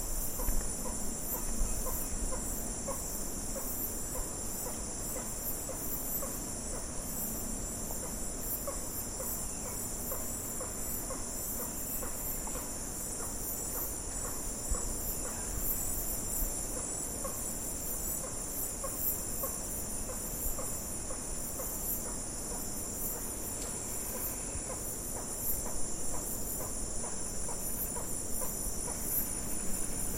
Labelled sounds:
Red-necked Crake (Rallina tricolor)
- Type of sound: call